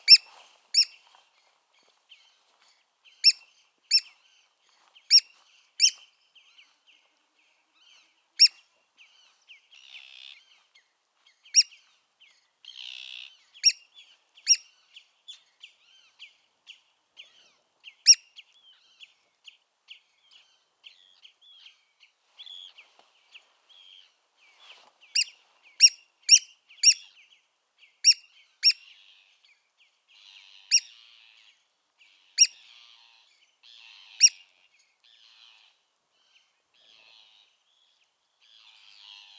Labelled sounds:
Eurasian Oystercatcher (Haematopus ostralegus)
- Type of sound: alarm call, flight call
- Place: Flatey Island, Iceland
- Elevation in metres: 0
- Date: 2018-07-17 10:00